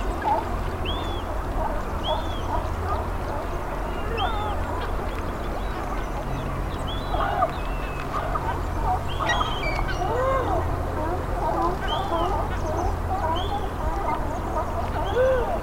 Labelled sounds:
Short-billed Gull (Larus brachyrhynchus)
- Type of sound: call